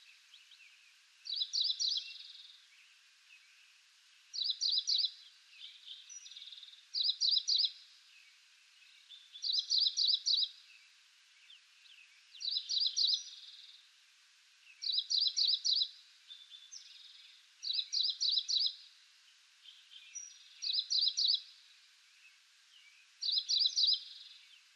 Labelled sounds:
MacGillivray's Warbler (Geothlypis tolmiei)
- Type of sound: song